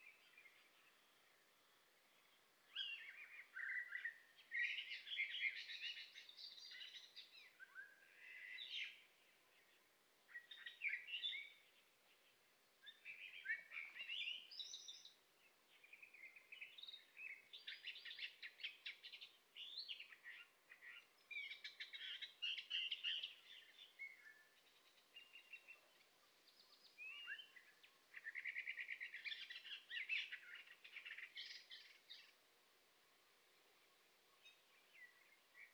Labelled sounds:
Chinese Blackbird (Turdus mandarinus)
- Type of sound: song